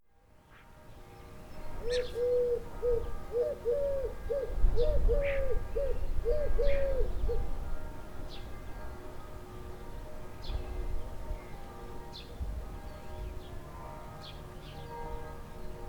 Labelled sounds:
Eurasian Collared Dove (Streptopelia decaocto)
- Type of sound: song
- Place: Tychy, Tychy, śląskie, Poland
- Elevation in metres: 260
- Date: 2019-03-24 08:30
- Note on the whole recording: Urban area, ZOOM H1n